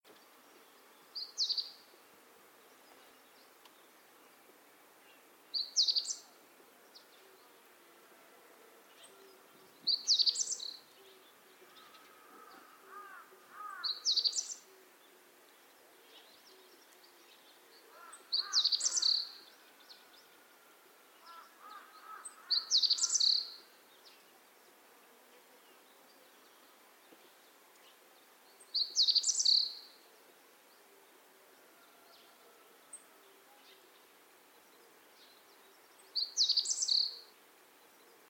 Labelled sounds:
Meadow Bunting (Emberiza cioides)
- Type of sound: song
- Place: Chilgok-gun, Gyeongsangbuk-do, South Korea
- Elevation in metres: 260
- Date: 2017-04-16 09:00
- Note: Different bird from XC464651